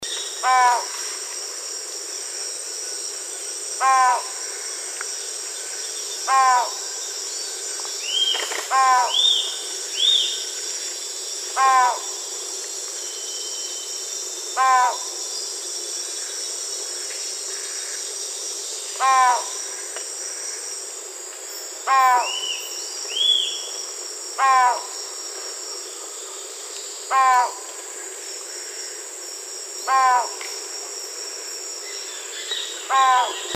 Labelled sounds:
Broad-billed Motmot (Electron platyrhynchum)
- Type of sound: song
- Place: Allpahuayo-Mishana Reserve, Loreto, Peru
- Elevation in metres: 150
- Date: 2009-12-29 09:00